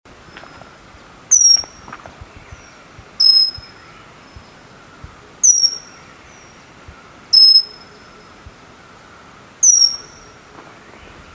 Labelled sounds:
Pygmy Cupwing (Pnoepyga pusilla)
- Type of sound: song
- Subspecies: pusilla
- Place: Lama Camp, Eaglenest, Arunachal Pradesh, India
- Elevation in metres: 2400
- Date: 2017-04-30 17:30